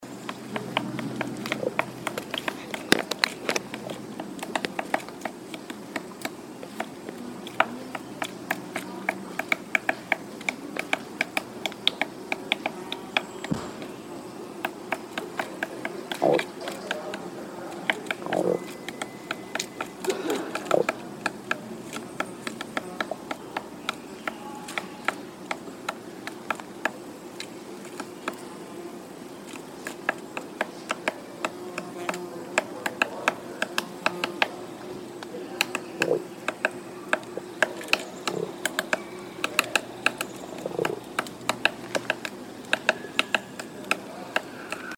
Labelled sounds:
Hairy Woodpecker (Leuconotopicus villosus)
- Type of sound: pecking for insects
- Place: Sequim, Clallam County, Washington, United States
- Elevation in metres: 30
- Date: 2018-06-04 13:00